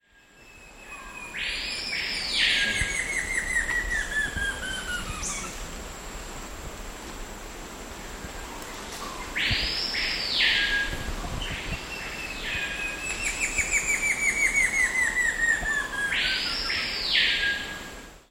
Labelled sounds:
Buff-throated Woodcreeper (Xiphorhynchus guttatus)
- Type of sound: song
- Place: Rio Grande forest reserve, Bolívar, Venezuela
- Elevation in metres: 160
- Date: 2015-02-05 17:00